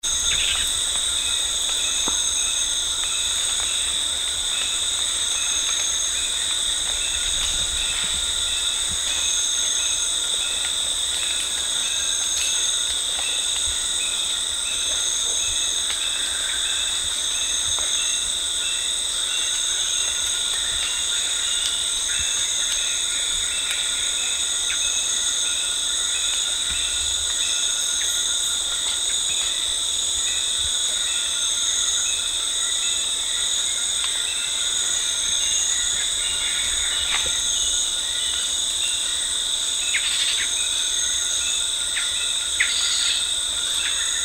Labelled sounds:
Icterine Greenbul (Phyllastrephus icterinus)
- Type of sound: call
- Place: Korup National Park, Cameroon
- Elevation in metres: 100
- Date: 2012-03-29